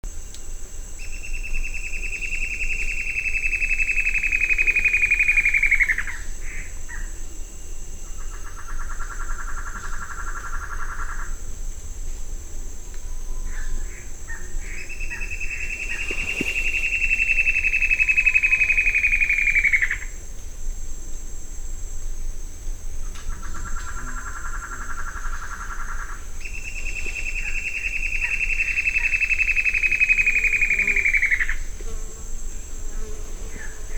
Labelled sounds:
White-browed Antbird (Myrmoborus leucophrys)
- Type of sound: song
- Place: Cristalino Jungle Lodge, MT, Brazil
- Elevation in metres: 260
- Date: 2003-04-06 08:45
- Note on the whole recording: terra firme forest with bamboo